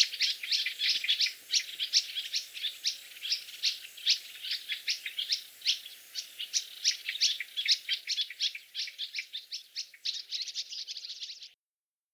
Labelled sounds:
Common Bulbul (Pycnonotus barbatus)